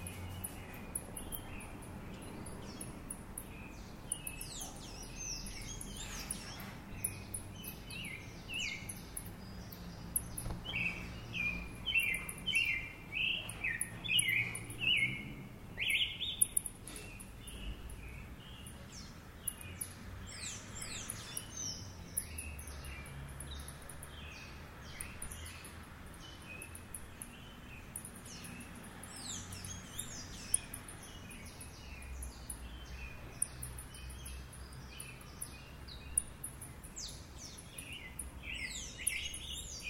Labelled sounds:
Black-billed Thrush (Turdus ignobilis)
- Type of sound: dawn song